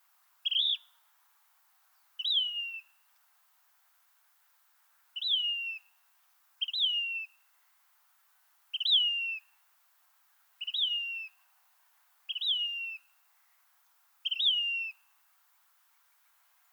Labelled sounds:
Say's Phoebe (Sayornis saya)
- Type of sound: song